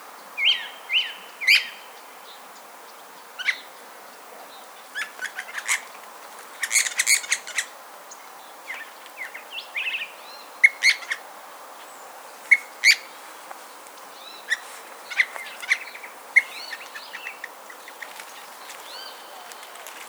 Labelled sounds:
Nutting's Flycatcher (Myiarchus nuttingi)
- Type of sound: call